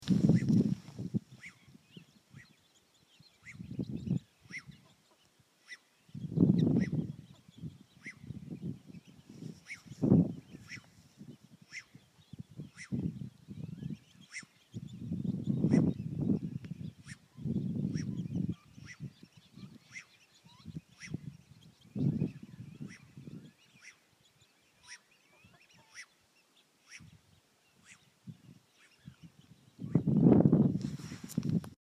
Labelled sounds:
Crested Duck (Lophonetta specularioides)
- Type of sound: alarm call
- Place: Lago Buenos Aires Department, Santa Cruz Province, Argentina
- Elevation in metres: 1300
- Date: 2015-02-21 21:00
- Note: One adult (not sure of sex) with 3 juveniles, adult is giving the primary vocalization while swimming away from me, presumed to be an alarm call. Location approximate, remote lagoon on Buenos Aires plateau